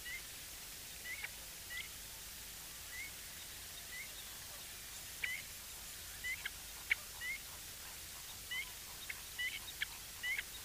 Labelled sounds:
Pied Avocet (Recurvirostra avosetta)
- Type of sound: call